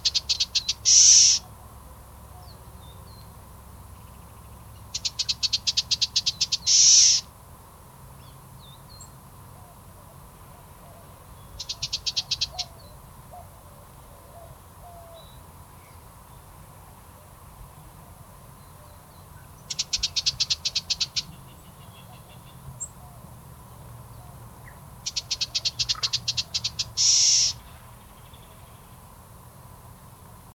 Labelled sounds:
Black-tailed Gnatcatcher (Polioptila melanura)
- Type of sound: song